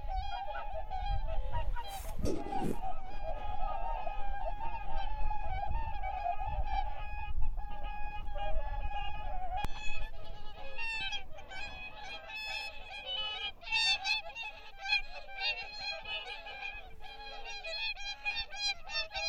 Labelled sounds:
Whooper Swan (Cygnus cygnus)